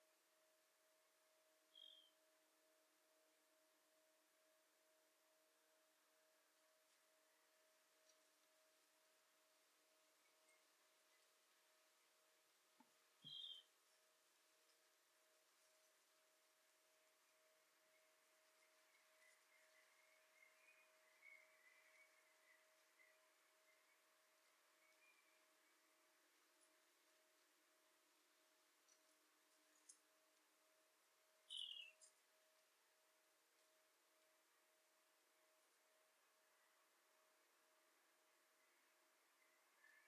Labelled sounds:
Water Rail (Rallus aquaticus)
- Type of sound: nocturnal flight call
- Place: Great Britain (near Elvington), York, England, United Kingdom
- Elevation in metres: 10
- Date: 2021-03-20 02:30